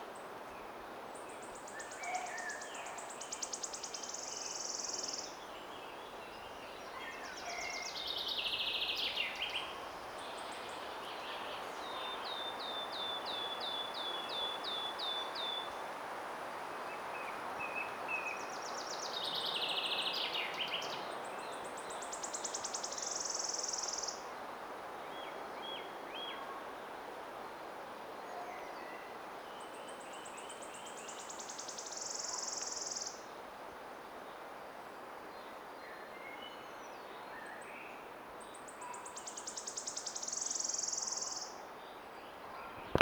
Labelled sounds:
Wood Warbler (Phylloscopus sibilatrix)
- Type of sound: song